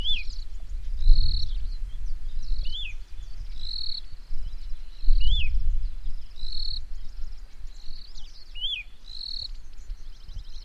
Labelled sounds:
Yellow-throated Longclaw (Macronyx croceus)
- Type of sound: song?
- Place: Namizimu Forest Reserve, Mangochi District, Malawi
- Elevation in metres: 1029
- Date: 2011-02-16 06:00
- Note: Natural vocalization. Flying back and forth between tall trees in a large, wet grassland